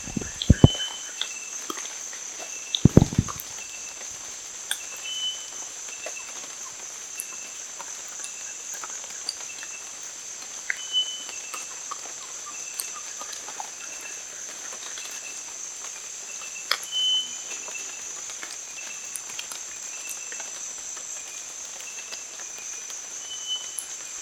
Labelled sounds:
Blackcap Illadopsis (Illadopsis cleaveri)
- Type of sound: song
- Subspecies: cleaveri
- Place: Ankasa NP Ghana, Ghana
- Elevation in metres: 20
- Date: 2021-11-08 07:30